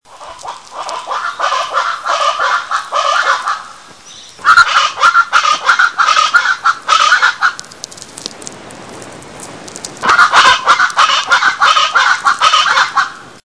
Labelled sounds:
Little Chachalaca (Ortalis motmot)
- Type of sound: song
- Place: Mapane, Suriname
- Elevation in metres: 20
- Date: 1983-09-18